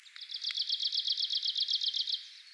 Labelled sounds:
Arctic Warbler (Phylloscopus borealis)
- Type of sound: song
- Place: Rechka Mishiha village at Baikal Ringing Station, Tankhoy, Irkutsk, Russian Federation
- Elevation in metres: 461
- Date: 2018-05-30 04:50